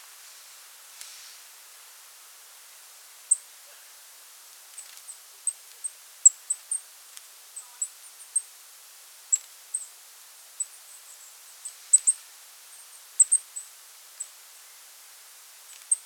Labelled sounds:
Golden-crowned Kinglet (Regulus satrapa)
- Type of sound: call